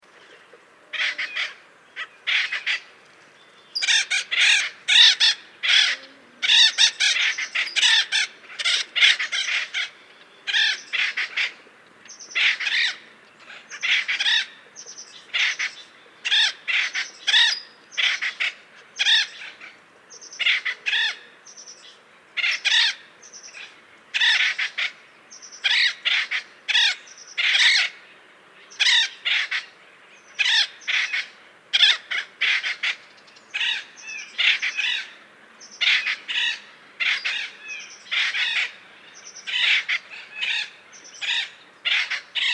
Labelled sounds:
Acorn Woodpecker (Melanerpes formicivorus)
- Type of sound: alarm call, call
- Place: Knoxville Wildlife Area, Napa County, California, United States
- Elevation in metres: 300
- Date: 2016-02-23 07:50
- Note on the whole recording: narration included; Acorn Woodpeckers responded to perched Red-tailed Hawk